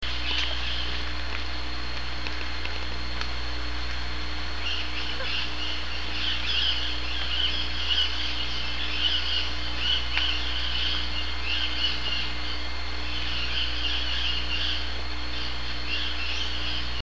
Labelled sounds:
Golden-tailed Parrotlet (Touit surdus)
- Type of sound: flight call
- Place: Parque Dois Irmãos, Recife, Pernambuco, Brazil
- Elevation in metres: 0
- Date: 2003-06-01 9:30